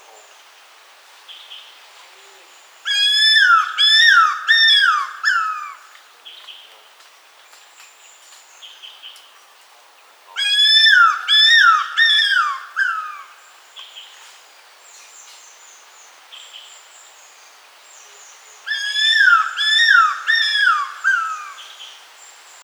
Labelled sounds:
Cuckoo Roller (Leptosomus discolor)
- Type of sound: song